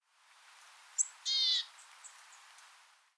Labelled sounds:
Willow Tit (Poecile montanus)
- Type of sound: call
- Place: Järveküla, Tarvastu Parish, Viljandi County, Estonia
- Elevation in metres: 0
- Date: 2020-12-31 13:30
- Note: Short djeeh. HPF